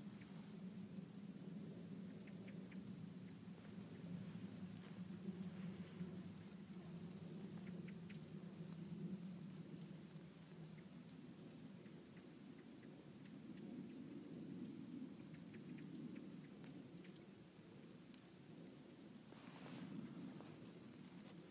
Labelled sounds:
Dunnock (Prunella modularis)